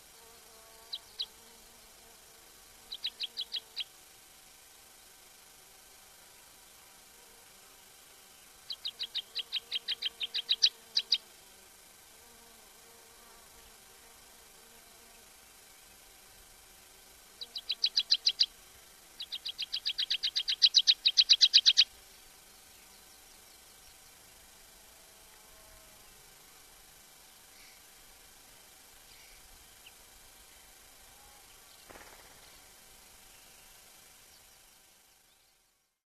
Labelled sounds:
Meadow Pipit (Anthus pratensis)
- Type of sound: song